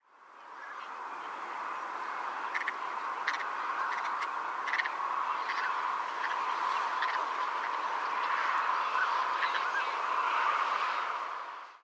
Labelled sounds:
Northern Pintail (Anas acuta)
- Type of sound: call, flight call
- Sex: female, male
- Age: adult
- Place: Dublin, Dublin City, County Dublin, Ireland
- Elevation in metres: 0
- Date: 2021-12-31 11:30
- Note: Calls from small group in flight, mostly females